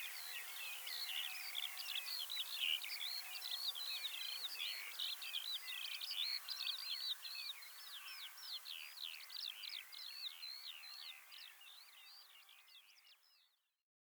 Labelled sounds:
Eurasian Skylark (Alauda arvensis)
- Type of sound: song